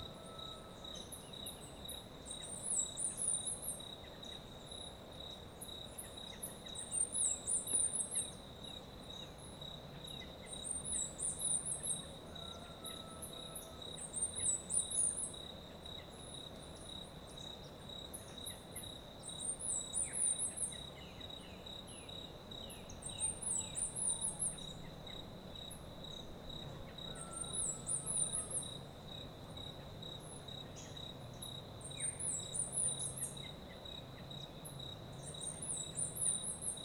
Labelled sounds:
Chestnut-capped Brushfinch (Arremon brunneinucha)
- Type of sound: song